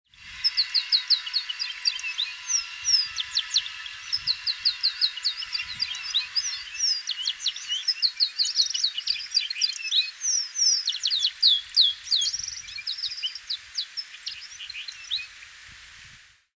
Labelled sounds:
Atlantic Canary (Serinus canaria)
- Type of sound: song
- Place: Isla de la Palma (near Puntallana), Santa Cruz de Tenerife, Canarias, Spain
- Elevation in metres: 600
- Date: 2012-12-10 12:00